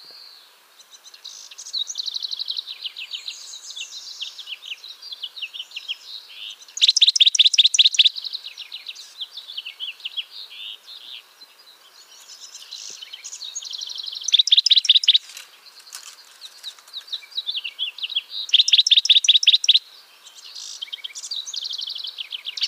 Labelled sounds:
Oak Titmouse (Baeolophus inornatus)